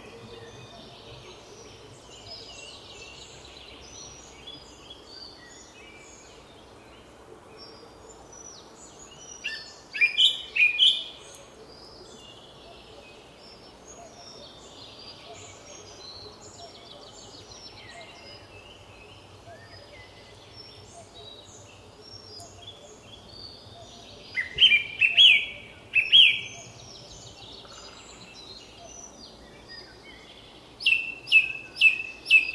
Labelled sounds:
Song Thrush (Turdus philomelos)
- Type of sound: song